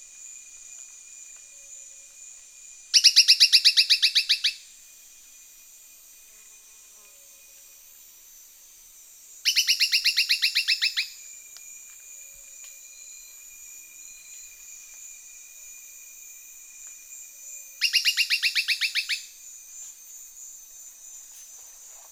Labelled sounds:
Tschudi's Woodcreeper (Xiphorhynchus chunchotambo)
- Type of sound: call